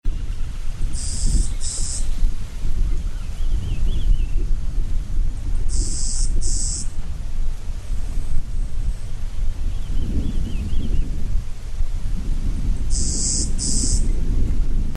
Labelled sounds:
Yellow-browed Sparrow (Ammodramus aurifrons)
- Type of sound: song
- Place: Parque Estadual do Cantão, Caseara, Tocantins, Brazil
- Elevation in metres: 170
- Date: 2005-10-15 10:00